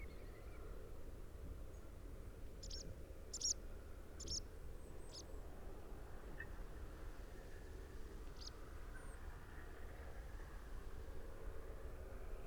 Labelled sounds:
Barn Swallow (Hirundo rustica)
- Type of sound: alarm call, call
- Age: adult
- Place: Ryedale District, (near West Lutton), North Yorkshire, England, United Kingdom
- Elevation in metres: 90
- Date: 2020-09-20 07:54
- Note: Barn swallow call ... dpa 4060s in parabolic to MixPre3 ... not edited ... background noise ... rain on parabolic